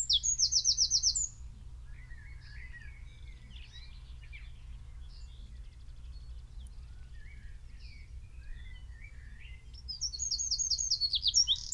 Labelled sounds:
Common Blackbird (Turdus merula)